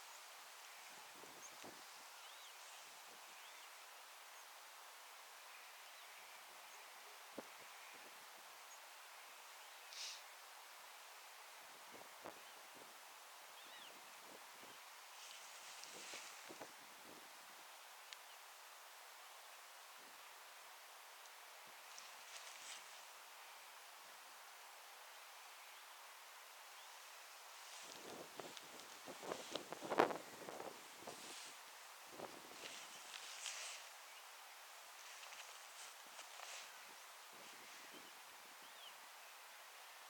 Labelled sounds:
Western Marsh Harrier (Circus aeruginosus)